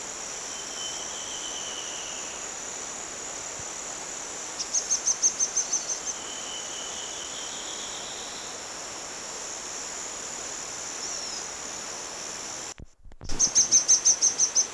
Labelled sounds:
Cryptic Warbler (Cryptosylvicola randrianasoloi)
- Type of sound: song